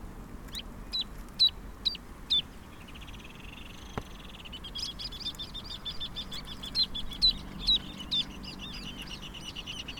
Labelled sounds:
Freckle-breasted Thornbird (Phacellodomus striaticollis)
- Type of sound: call